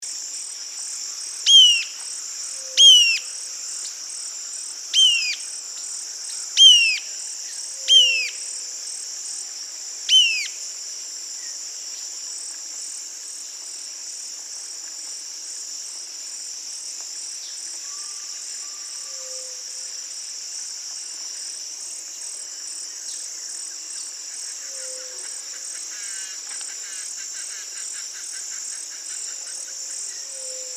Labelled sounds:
Purus Jacamar (Galbalcyrhynchus purusianus)
- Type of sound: call
- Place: Peru Oceania, Madre de Dios, Peru
- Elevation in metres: 250
- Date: 2009-10-31 11:40